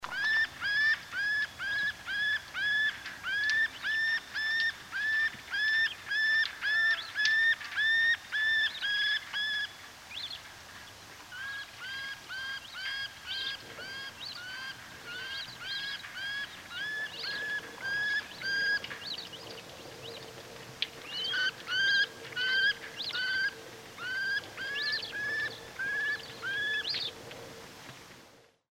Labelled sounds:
Greater Kestrel (Falco rupicoloides)
- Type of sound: call
- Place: P2250, Tangua, Western Cape, South Africa
- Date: 2017-09-19 08:00